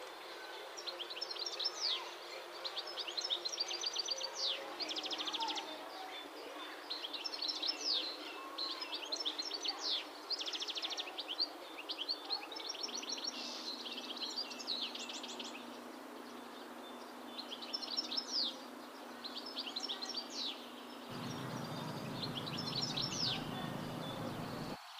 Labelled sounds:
European Goldfinch (Carduelis carduelis)